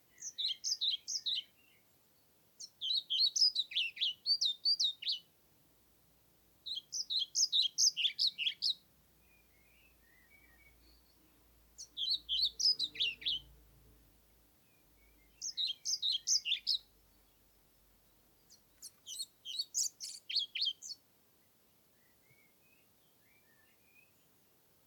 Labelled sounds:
European Pied Flycatcher (Ficedula hypoleuca)
- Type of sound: song